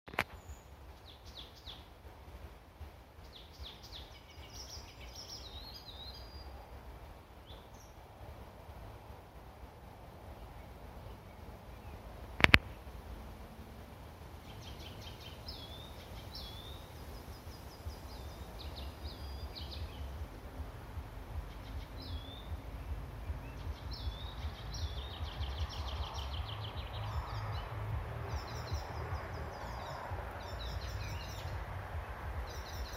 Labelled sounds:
Icterine Warbler (Hippolais icterina)
- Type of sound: song
- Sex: male
- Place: Oxelösund--Frösängsskogen, Sweden
- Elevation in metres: 10
- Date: 2021-06-14 18:45